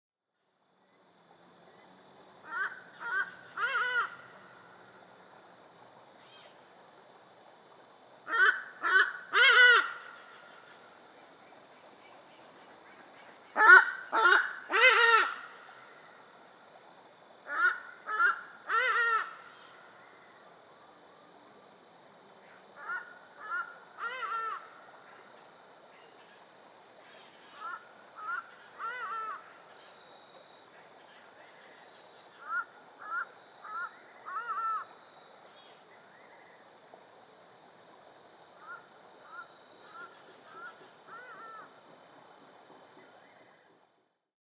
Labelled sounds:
Hadada Ibis (Bostrychia hagedash)
- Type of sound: flight call
- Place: Mogalakwena (near Melk River), Waterberg District Municipality, Limpopo, South Africa
- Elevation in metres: 1200
- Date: 2023-09-10 17:30